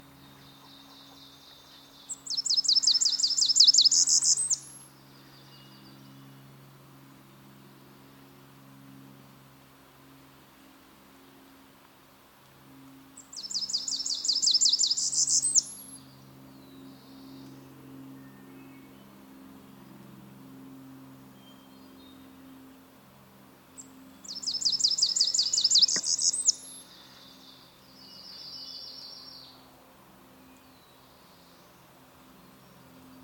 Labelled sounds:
Myrtle Warbler (Setophaga coronata)
- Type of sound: song
- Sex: male
- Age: adult
- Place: Temple, Hillsborough County, New Hampshire, United States
- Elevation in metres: 600
- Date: 2021-07-05 10:00